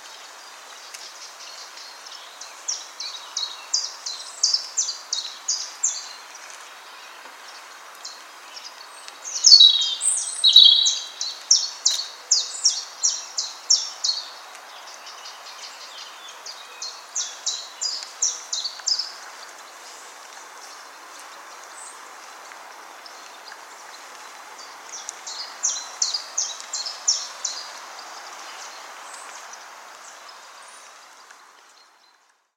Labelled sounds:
Common Chiffchaff (Phylloscopus collybita)
- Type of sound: song